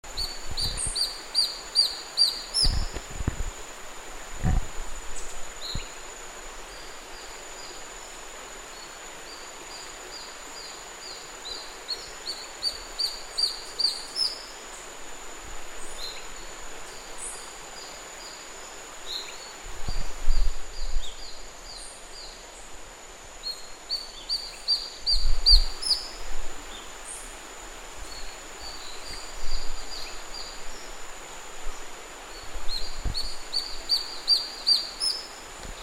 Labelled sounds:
Magdalena Antbird (Sipia palliata)
- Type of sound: song
- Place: San Francisco, Antioquia (Reserva Río Claro), Colombia
- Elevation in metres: 320
- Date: 2019-01-30 08:00